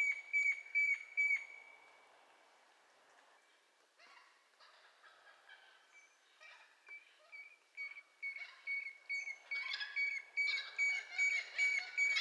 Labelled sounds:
Eared Quetzal (Euptilotis neoxenus)
- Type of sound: song